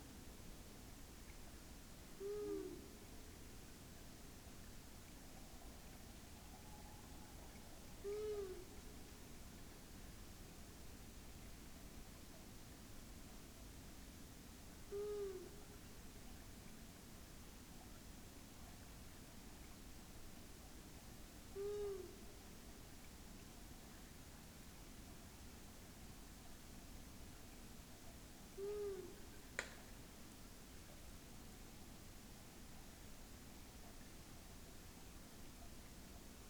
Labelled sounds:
Long-eared Owl (Asio otus)